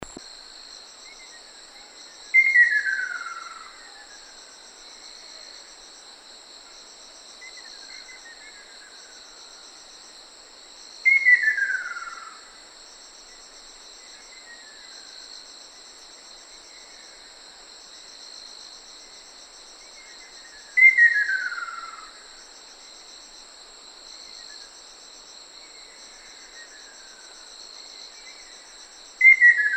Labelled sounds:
Ruddy Kingfisher (Halcyon coromanda)
- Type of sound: song
- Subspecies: bangsi
- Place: Kunigami, Okinawa, Japan
- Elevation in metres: 200
- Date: 2003-07-16 11:10